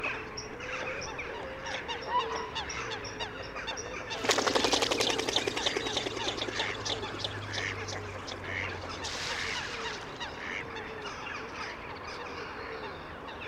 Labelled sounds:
Northern Shoveler (Spatula clypeata)
- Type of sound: call
- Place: Cork, Cork City, County Cork, Ireland
- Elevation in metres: 30
- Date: 2022-01-16 08:00